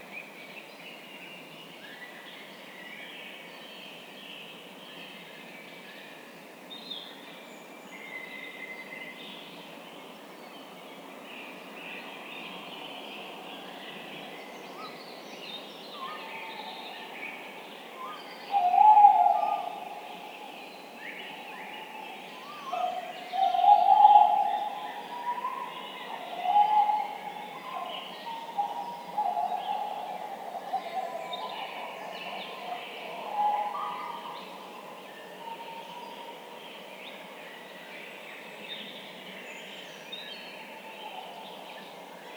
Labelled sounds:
Tawny Owl (Strix aluco)